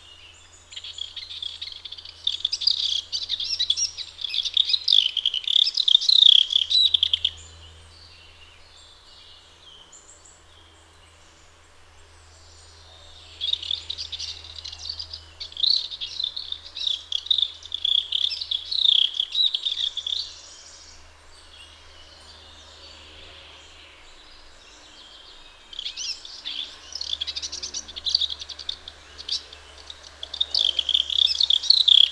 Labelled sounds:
Garden Warbler (Sylvia borin)
- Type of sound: song